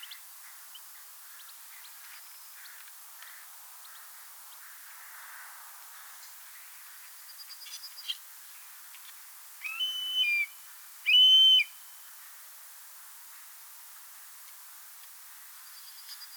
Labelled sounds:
Common Buzzard (Buteo buteo)
- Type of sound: call